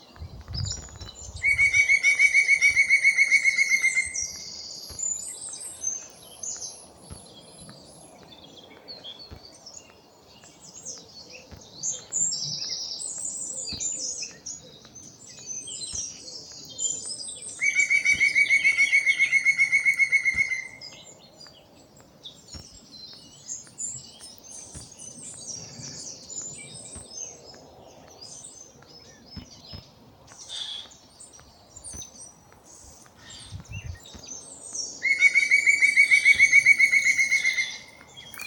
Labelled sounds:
Iberian Green Woodpecker (Picus sharpei)
- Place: Embalse de Cecebre, Spain
- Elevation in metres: 80
- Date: 2023-03-26 08:30